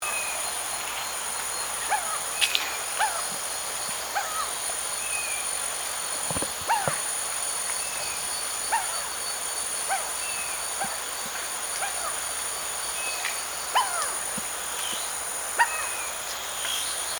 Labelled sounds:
Bare-faced Curassow (Crax fasciolata)
- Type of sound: call
- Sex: female
- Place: Cristalino Jungle Lodge-grounds, Alta Floresta, Mato Grosso, Brazil
- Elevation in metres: 240
- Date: 2018-08-02 14:30
- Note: About 10ft away in forest edge near Cristalino River